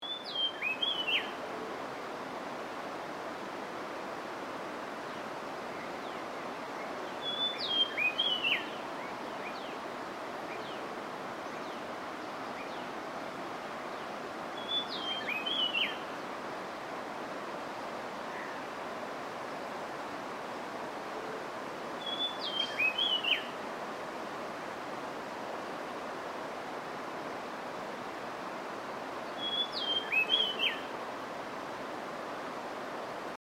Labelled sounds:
Spot-breasted Wren (Pheugopedius maculipectus)
- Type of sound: song
- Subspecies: petersi
- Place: Parque Nacional Sierra de Agalta, sector Talgua, Olancho, Honduras
- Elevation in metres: 650
- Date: 2014-02-15 06:30